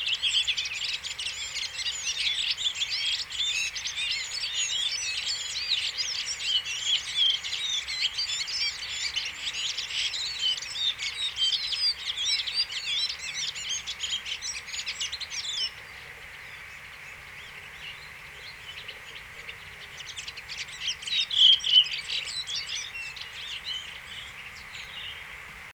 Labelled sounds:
Redwing (Turdus iliacus)